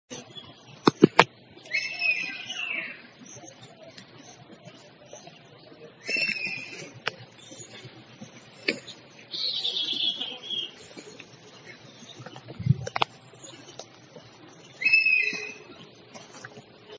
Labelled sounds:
Crested Honey Buzzard (Pernis ptilorhynchus)
- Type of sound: flight call
- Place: Khisma, Nadia, West Bengal, India
- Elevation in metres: 10
- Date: 2019-05-29 14:10